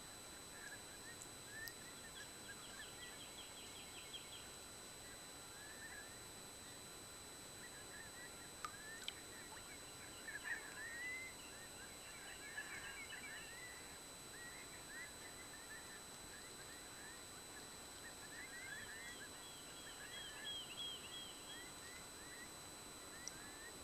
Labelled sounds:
Eurasian Curlew (Numenius arquata)